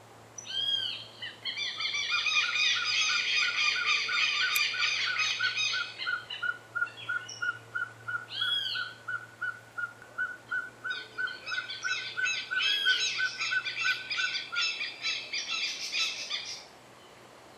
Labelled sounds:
Southern Lapwing (Vanellus chilensis)
- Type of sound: song
- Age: adult
- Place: Cristianópolis, Fazenda Marco Polo - Goiás, Brazil
- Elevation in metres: 800
- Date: 2022-07-09 7:55